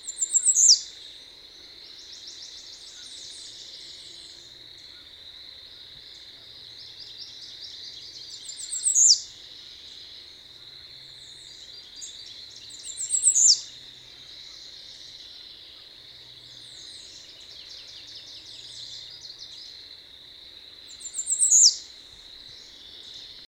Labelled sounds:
American Redstart (Setophaga ruticilla)
- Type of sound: song